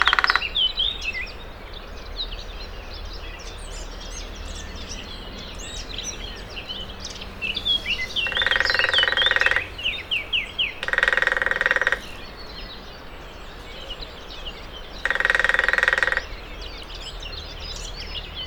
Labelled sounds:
Lesser Spotted Woodpecker (Dryobates minor)
- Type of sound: drumming
- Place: Arrondissement de Vichy (near Le Breuil), Allier, Auvergne-Rhône-Alpes, France
- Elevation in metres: 360
- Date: 2022-04-10 08:00